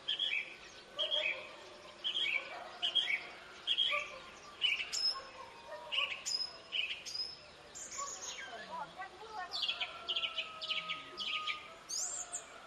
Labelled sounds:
Song Thrush (Turdus philomelos)
- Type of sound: song